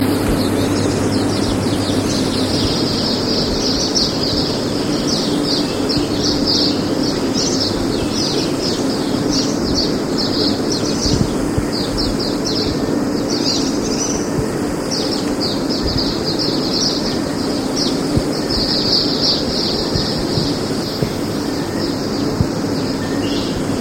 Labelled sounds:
Capped White-eye (Zosterops fuscicapilla)
- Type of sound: song
- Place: Mile 50, Freeport, Papua, Indonesia
- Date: 2002-04-11 09:05